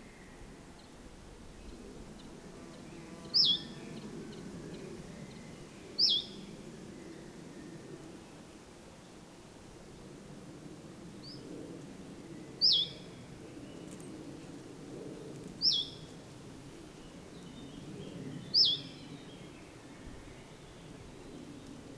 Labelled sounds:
Great Tit (Parus major)